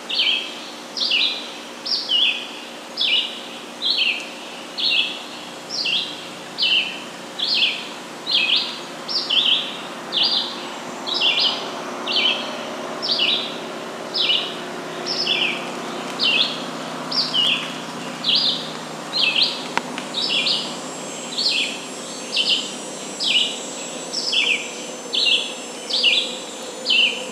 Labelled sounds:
Red-eyed Vireo (Vireo olivaceus)
- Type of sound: song